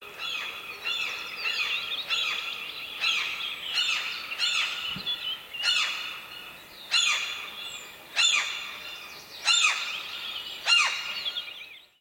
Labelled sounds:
Common Gull (Larus canus)
- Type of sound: alarm call
- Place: Hämeenlahti, Jyväskylä, Central Finland, Finland
- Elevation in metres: 80
- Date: 2009-05-15 07:00